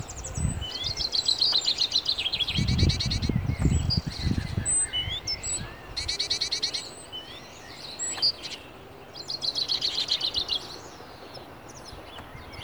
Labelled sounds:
Great Tit (Parus major)
- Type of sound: song
- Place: Saint-Loubès, Gironde, Nouvelle-Aquitaine, France
- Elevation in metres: 30
- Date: 2021-05-24 18:10